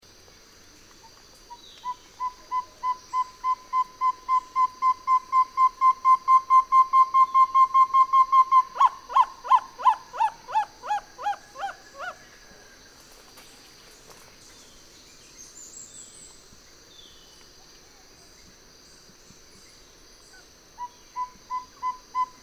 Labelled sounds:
Short-tailed Antthrush (Chamaeza campanisona)
- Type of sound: song
- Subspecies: punctigula
- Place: Wildsumaco, 5km NW Guagua Sumaco, Napo, Ecuador
- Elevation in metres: 1300
- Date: 2011-01-25 07:00
- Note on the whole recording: natural vocalization; from a bird singing while perched on a fallen log